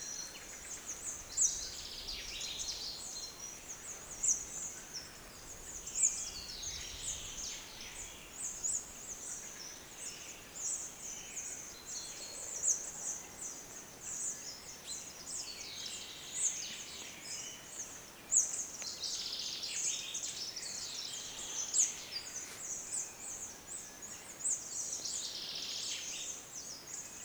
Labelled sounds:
Hawfinch (Coccothraustes coccothraustes)
- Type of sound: call